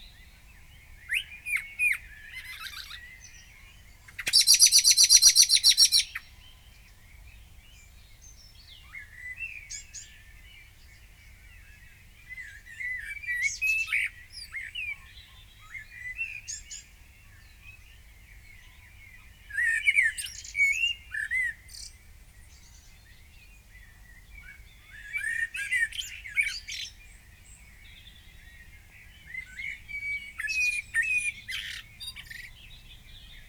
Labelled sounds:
Common Blackbird (Turdus merula)
- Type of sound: song